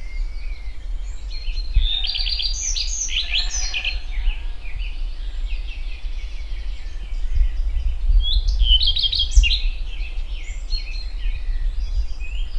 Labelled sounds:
Common Redstart (Phoenicurus phoenicurus)
- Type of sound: song